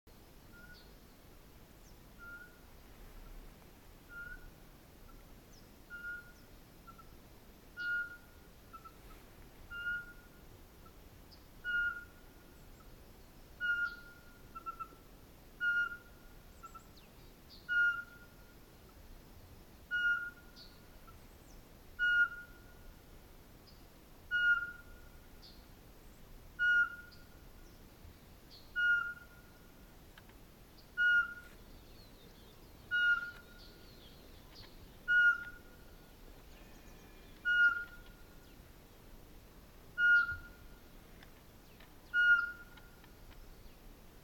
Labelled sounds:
Eurasian Pygmy Owl (Glaucidium passerinum)